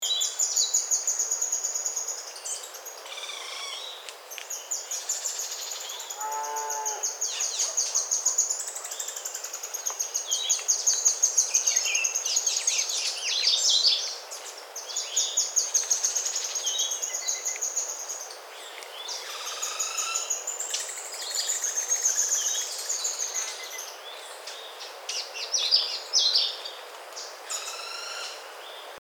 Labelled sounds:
Red-faced Spinetail (Cranioleuca erythrops)
- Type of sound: call?
- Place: Volcan Lakes, Chiriqui Province, Panama
- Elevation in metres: 1100
- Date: 2009-03-21 14:00